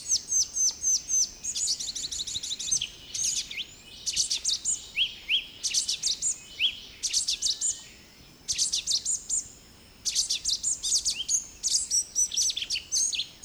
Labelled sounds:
Ochre-breasted Tanager (Chlorothraupis stolzmanni)
- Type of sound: song